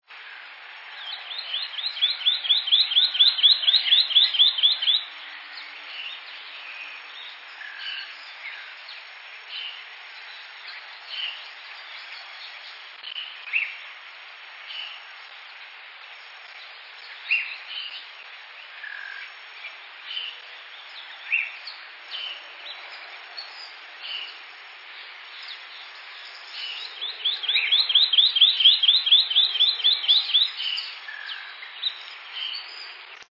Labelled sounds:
Scrub Greenlet (Hylophilus flavipes)
- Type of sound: song
- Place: Finca Ecoturística San Javier, vereda Chucuni, Ibagué, Tolima, Colombia
- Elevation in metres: 700
- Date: 2021-07-16 11:00